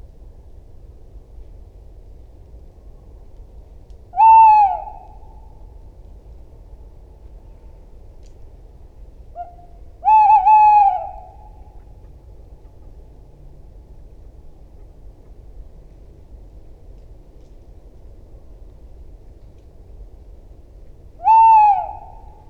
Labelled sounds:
Tawny Owl (Strix aluco)
- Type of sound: song